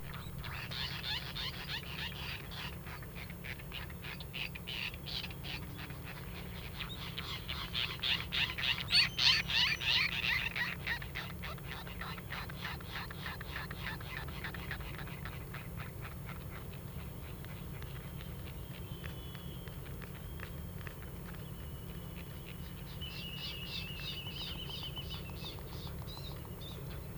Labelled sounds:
White Tern (Gygis alba)
- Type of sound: call
- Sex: female, male
- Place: Sand Island Midway Atoll, United States
- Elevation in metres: 10
- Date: 1997-12-23 05:10
- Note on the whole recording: White tern pair ... unfiltered ... parabolic ... power plant in background